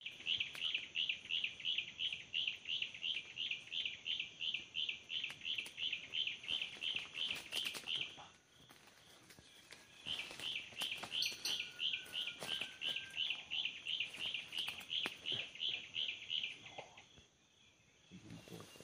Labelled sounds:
Lowland Masked Apalis (Apalis binotata)
- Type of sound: duet, song
- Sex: female, male
- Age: adult
- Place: Forest Robin Bridge, Minziro Forest Reserve, Tanzania
- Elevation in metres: 1200
- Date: 2023-05-25 8:41
- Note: Habitat: lowland Forest